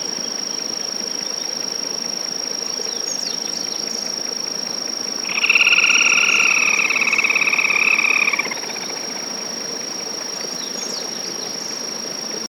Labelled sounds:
Red-and-white Crake (Laterallus leucopyrrhus)